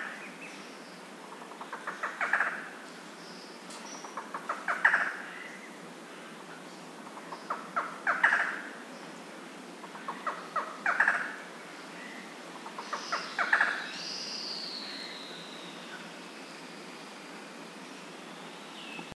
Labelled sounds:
Barred Forest Falcon (Micrastur ruficollis)